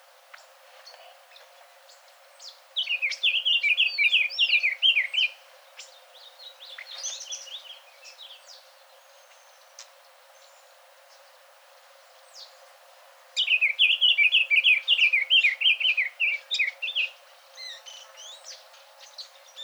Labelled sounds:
Diademed Tanager (Stephanophorus diadematus)
- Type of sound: song